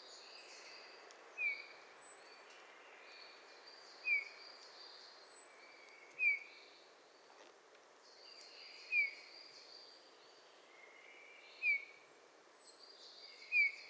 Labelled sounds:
Eurasian Bullfinch (Pyrrhula pyrrhula)